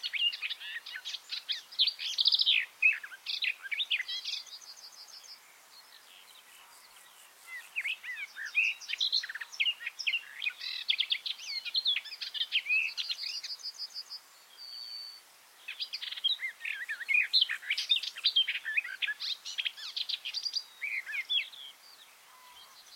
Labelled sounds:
Garden Warbler (Sylvia borin)
- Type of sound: song